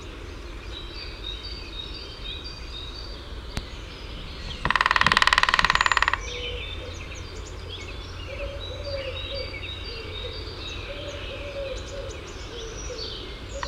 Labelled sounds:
Lesser Spotted Woodpecker (Dryobates minor)
- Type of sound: drumming